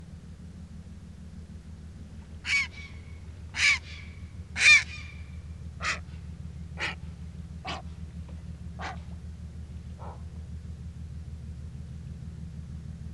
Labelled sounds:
Grey Heron (Ardea cinerea)
- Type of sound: nocturnal flight call
- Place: Ballyvoge, Cork, County Cork, Ireland
- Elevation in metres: 50
- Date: 2022-05-27 02:00